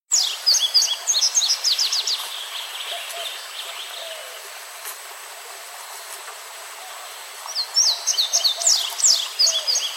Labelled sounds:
Indigo Bunting (Passerina cyanea)
- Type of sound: song
- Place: Palo Verde Ecological Reserve, Blythe, Riverside County, California, United States
- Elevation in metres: 90
- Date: 2015-07-09 05:30
- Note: Singing male giving two bouts of song. Singing atop cottonwood at edge of restoration grove